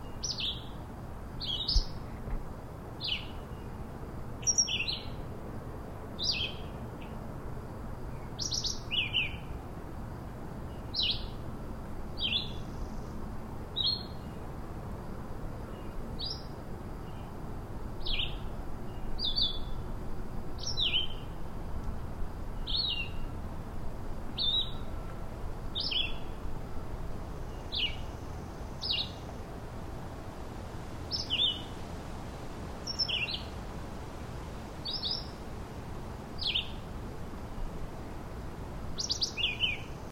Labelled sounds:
Red-eyed Vireo (Vireo olivaceus)
- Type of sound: song